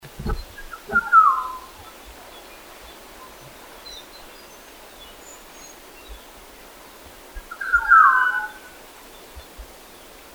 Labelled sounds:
Timor Oriole (Oriolus melanotis)
- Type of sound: song
- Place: Roti Island, Indonesia
- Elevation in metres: 10
- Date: 2015-06-19 09:00